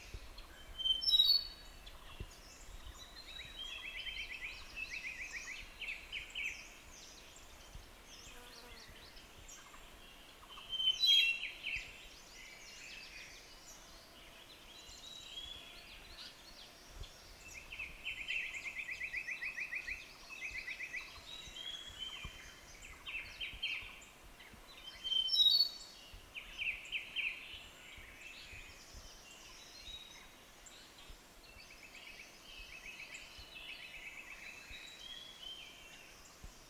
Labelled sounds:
White-tailed Robin (Myiomela leucura)
- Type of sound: song
- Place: track to Yay Ayekan reservoir, near Kalaw, Myanmar
- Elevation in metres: 1400
- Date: 2016-04-04 08:00
- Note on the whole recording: Male singing low in forest on edge of track. Seen to pulse tail whilst singing